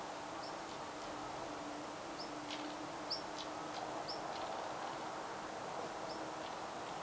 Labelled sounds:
European Stonechat (Saxicola rubicola)
- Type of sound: call
- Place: Vescovato, Haute-Corse, Corse, France
- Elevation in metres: 50
- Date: 2020-04-10 04:30